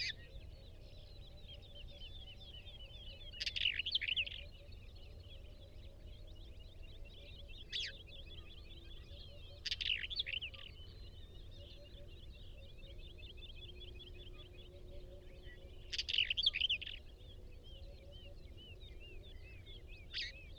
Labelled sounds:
Western Black-eared Wheatear (Oenanthe hispanica)